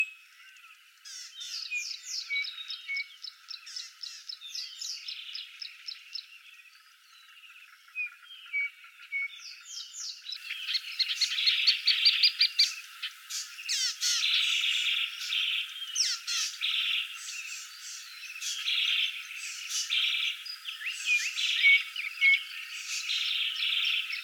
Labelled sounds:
Chinspot Batis (Batis molitor)
- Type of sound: call
- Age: adult
- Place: City of Matlosana (near Klerksdorp), Southern DC, North West, South Africa
- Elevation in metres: 1400
- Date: 2021-01-20 08:00